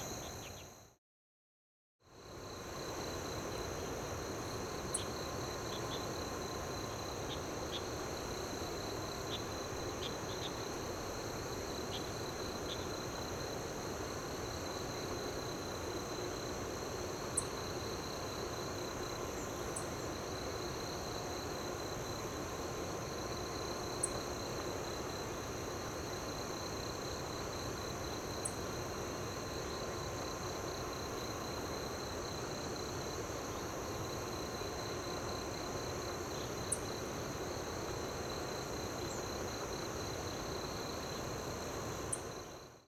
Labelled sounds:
Black-faced Bunting (Emberiza spodocephala)
- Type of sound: call